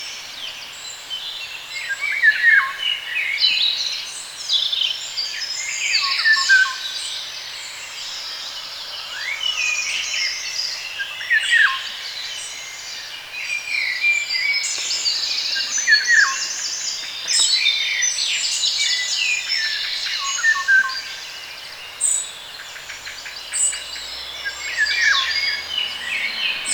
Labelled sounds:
Eurasian Golden Oriole (Oriolus oriolus)
- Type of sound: song
- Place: Col de Saint Ignace / San Inazioko Lepoa (near Sare), Pyrénées-Atlantiques, Nouvelle-Aquitaine, France
- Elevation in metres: 180
- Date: 2017-05-23 06:15